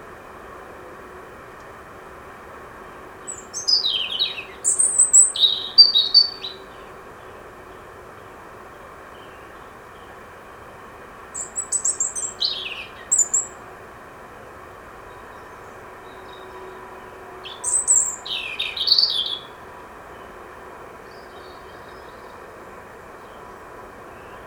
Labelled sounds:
European Robin (Erithacus rubecula)